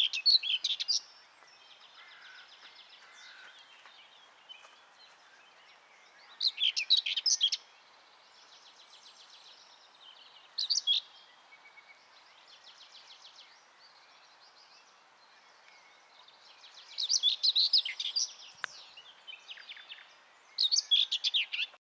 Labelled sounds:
Common Whitethroat (Curruca communis)
- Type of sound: song